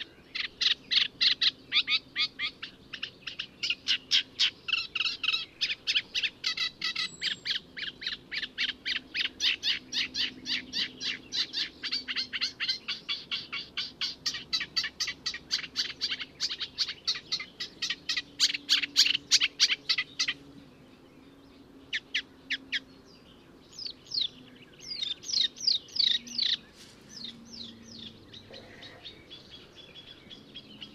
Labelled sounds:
Eurasian Reed Warbler (Acrocephalus scirpaceus)
- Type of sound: song